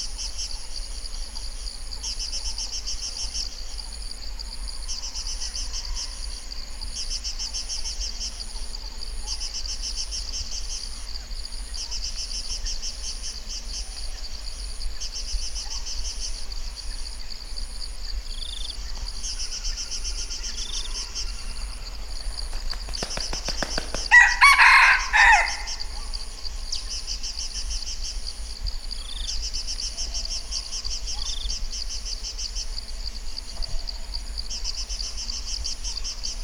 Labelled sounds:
Red Junglefowl (Gallus gallus)